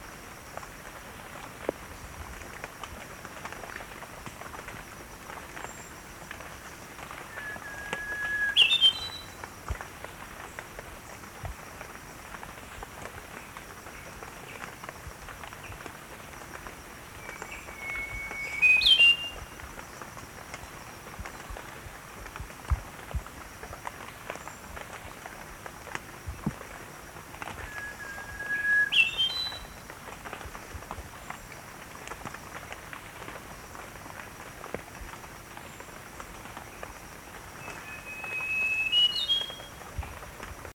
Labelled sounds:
Shade Bush Warbler (Horornis parens)
- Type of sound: song